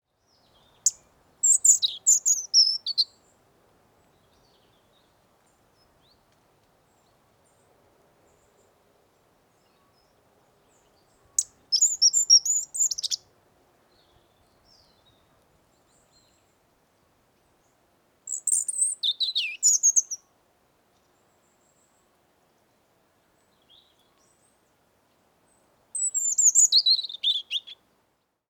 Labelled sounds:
European Robin (Erithacus rubecula)
- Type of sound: song
- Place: Moncrabeau, Lot-et-Garonne, Nouvelle-Aquitaine, France
- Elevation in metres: 70
- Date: 2021-10-27 10:00
- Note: High-pass filtered (250Hz, 6dB). h1n + internal mics